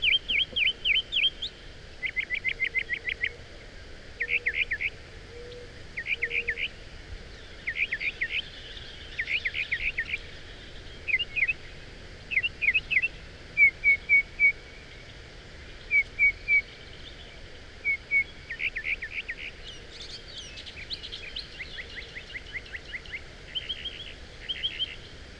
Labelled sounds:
Northern Mockingbird (Mimus polyglottos)
- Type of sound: song
- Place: Smoky Valley Ranch, south of Oakley, Logan County, Kansas, United States
- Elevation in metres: 838
- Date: 2018-06-20 08:30
- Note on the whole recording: One singing bird perched in top branches of a medium-sized cottonwood. Habitat is dry riverbed, grassy-sand understory. Warm, breezy morning